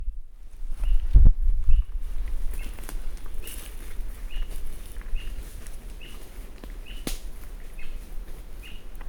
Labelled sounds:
Brasilia Tapaculo (Scytalopus novacapitalis)
- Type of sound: song
- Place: São Roque de Minas, State of Minas Gerais, Brazil
- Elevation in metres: 1300
- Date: 2019-10-24 10:55
- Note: Possibly male of pair present. Higher pitched than simultaneously singing female